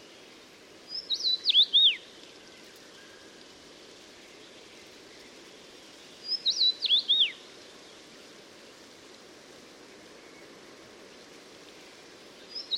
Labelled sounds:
Common Rosefinch (Carpodacus erythrinus)
- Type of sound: song